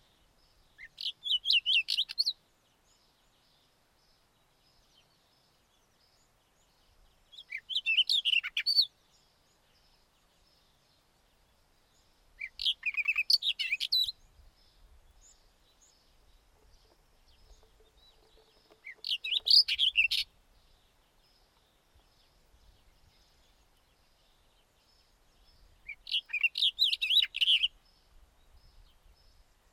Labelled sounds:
Black Wheatear (Oenanthe leucura)
- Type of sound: song